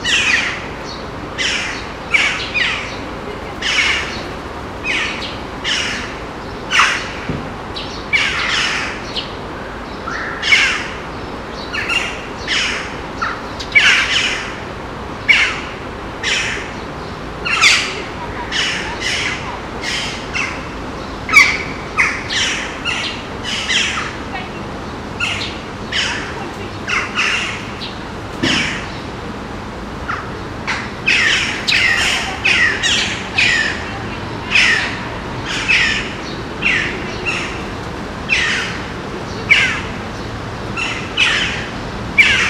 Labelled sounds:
Western Jackdaw (Coloeus monedula)
- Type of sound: call